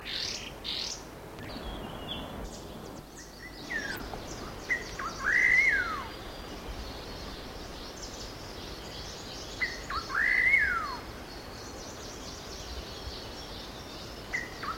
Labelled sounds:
Great Parrotbill (Conostoma aemodium)
- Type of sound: song
- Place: Wolong, near the Wo Yu Ping research station, China
- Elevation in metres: 2500
- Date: 1999-06-04
- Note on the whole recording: Previously published on AVoCet as AV4980. Certainty: 100%. ID determined by: not specifically indicated; recordist normally sees birds recorded and indicates if any question. GPS: xeno-canto. the second set of calls are a response to playback of the first set of calls which is presumably the song